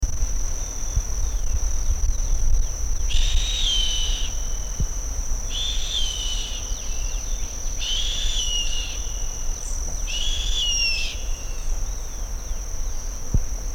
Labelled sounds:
Grey-backed Hawk (Pseudastur occidentalis)
- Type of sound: call
- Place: El Limo, Loja, Ecuador
- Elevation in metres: 800
- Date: 2005-04-17 11:00